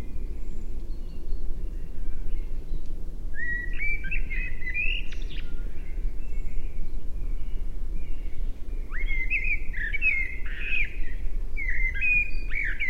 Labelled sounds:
Common Blackbird (Turdus merula)
- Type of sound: song